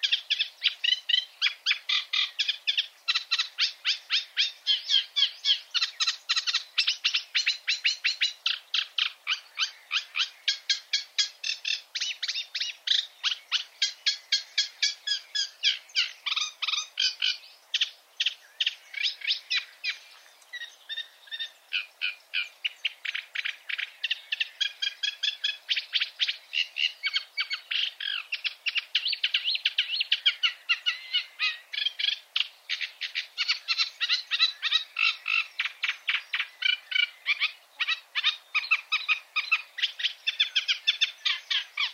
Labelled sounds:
Eurasian Reed Warbler (Acrocephalus scirpaceus)
- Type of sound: song